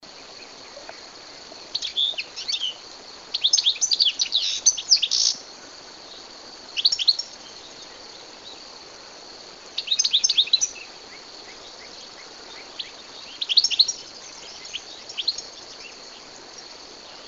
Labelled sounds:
European Goldfinch (Carduelis carduelis)
- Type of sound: song
- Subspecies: carduelis
- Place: Domaine du Rey, Lignairolles, France
- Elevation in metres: 225
- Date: 2008-05-17
- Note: Common around the house